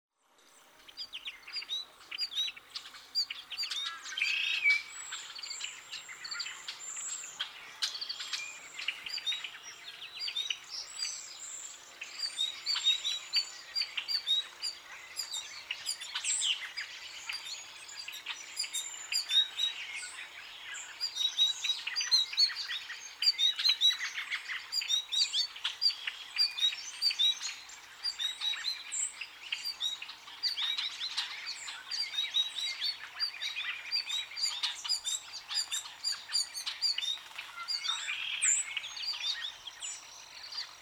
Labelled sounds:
American Goldfinch (Spinus tristis)
- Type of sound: begging call, flight call
- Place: Cone Marsh State WMA, Louisa County, Iowa, United States
- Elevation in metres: 180
- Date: 2014-10-09 09:01